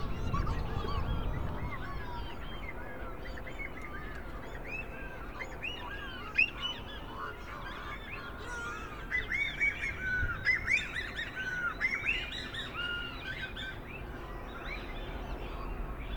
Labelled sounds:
Boyd's Shearwater (Puffinus boydi)
- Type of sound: flight call, nocturnal flight call, song
- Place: Higher ground in the northeastern part of Raso, Cape Verde
- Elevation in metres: 80
- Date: 2007-03-22 23:22